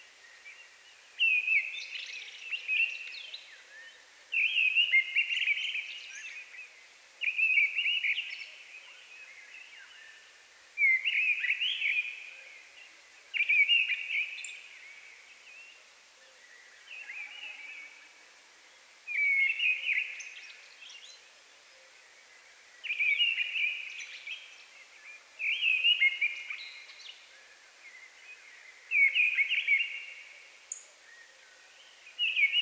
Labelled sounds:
Mistle Thrush (Turdus viscivorus)
- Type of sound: song